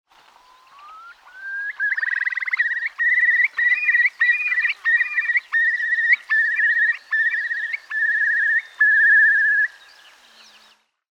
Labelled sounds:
Eurasian Curlew (Numenius arquata)
- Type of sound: flight call
- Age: adult
- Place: Biebrza and Narew Valley, Poland
- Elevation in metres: 110
- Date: 2020-05-10 16:00